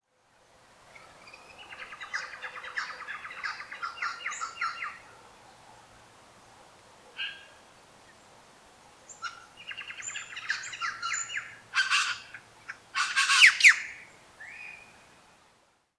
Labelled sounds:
Red Wattlebird (Anthochaera carunculata)
- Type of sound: call
- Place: Coppins Bush Reserve, Littlehampton, South Australia, Australia
- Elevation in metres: 380
- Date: 2020-07-13 15:30
- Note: Several birds calling at varying distances from recorder in Eucalypt Woodland. Amplification Peak -3.0dB, Noise Reduction 300Hz 12dB